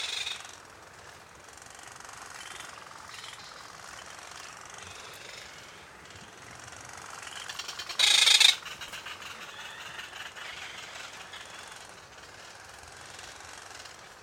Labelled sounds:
Black Noddy (Anous minutus)
- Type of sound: call